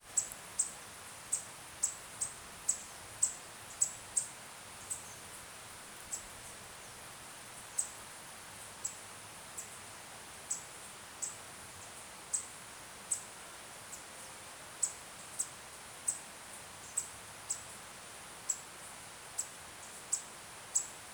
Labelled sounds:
Blackburnian Warbler (Setophaga fusca)
- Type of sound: song
- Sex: male
- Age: adult
- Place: San Pedro, Colón, Putumayo, Colombia
- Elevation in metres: 2100
- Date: 2020-03-22 12:49
- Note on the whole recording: Grabación con dispositivos Samsung galaxy J5 Aplicación RecforgeII, forrajeando en un árbol de ciprés